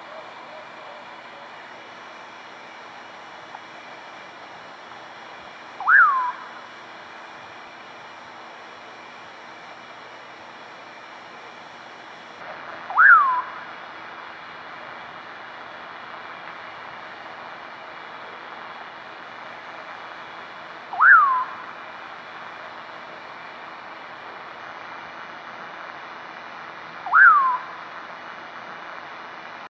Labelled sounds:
Pauraque (Nyctidromus albicollis)
- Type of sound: song